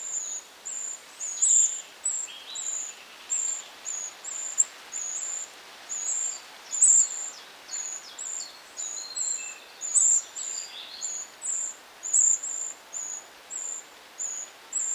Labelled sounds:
Short-toed Treecreeper (Certhia brachydactyla)
- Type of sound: begging call